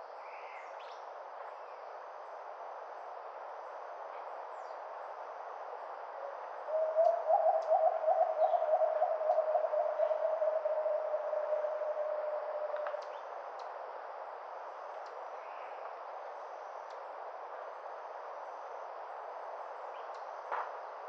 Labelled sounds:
White-eared Brown Dove (Phapitreron leucotis)
- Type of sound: song